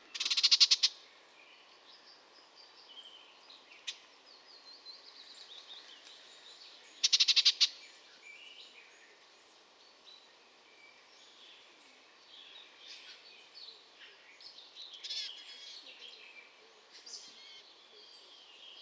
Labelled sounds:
Icterine Warbler (Hippolais icterina)
- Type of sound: "tch-tch-tch", "tchway", call, flight call
- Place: Tähtvere Parish, Tartu maakond, Estonia
- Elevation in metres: 30
- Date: 2020-07-05 21:00